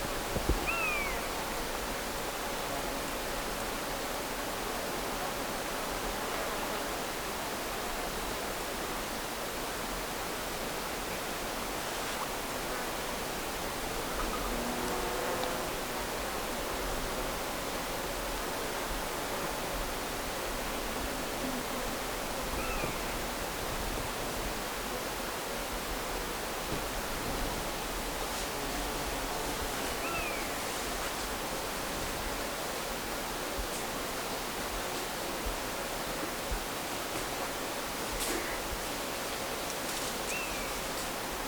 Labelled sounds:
Mountain Buzzard (Buteo oreophilus)
- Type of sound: call
- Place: Oriole finch (fly camp) Chita Forest, southern Udzungwa Scarp, Tanzania
- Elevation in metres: 1573
- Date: 2019-07-13 13:57